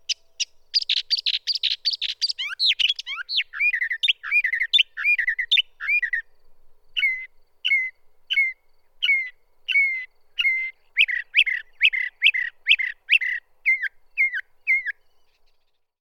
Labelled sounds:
Northern Mockingbird (Mimus polyglottos)
- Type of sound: song